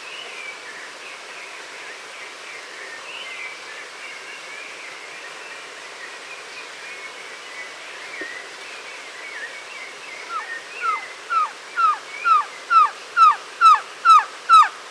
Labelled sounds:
Green-backed Trogon (Trogon viridis)
- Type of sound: song